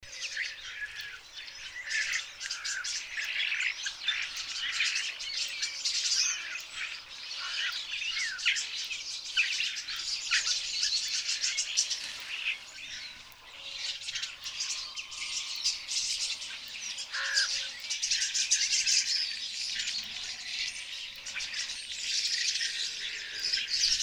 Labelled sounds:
Common Starling (Sturnus vulgaris)
- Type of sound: call, song
- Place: Saint-Nizier-le-Désert, Ain, Auvergne-Rhône-Alpes, France
- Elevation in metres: 280
- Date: 2014-12-23 10:00